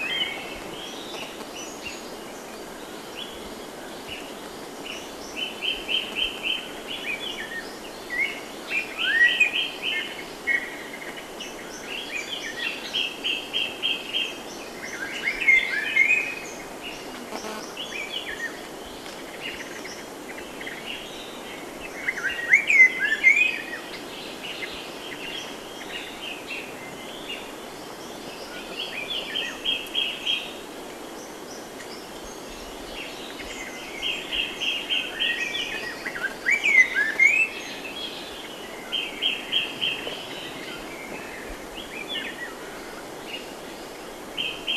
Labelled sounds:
Tanzanian Illadopsis (Illadopsis distans)
- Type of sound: song